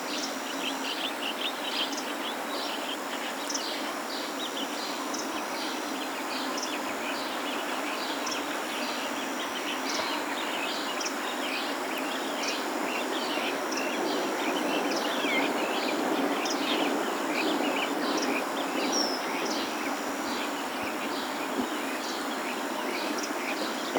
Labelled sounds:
Arctic Warbler (Phylloscopus borealis)
- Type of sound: call
- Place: Taiwan, Hualien County, Taiwan Province
- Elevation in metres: 80
- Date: 2019-03-16 09:26